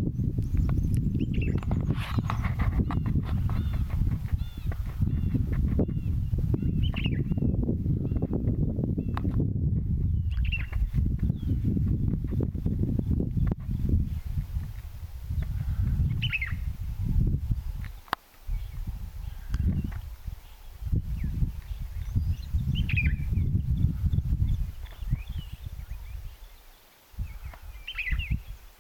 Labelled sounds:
African Red-eyed Bulbul (Pycnonotus nigricans)
- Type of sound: call